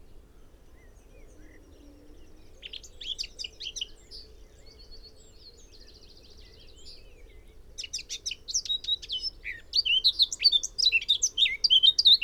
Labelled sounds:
Eurasian Blackcap (Sylvia atricapilla)
- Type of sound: song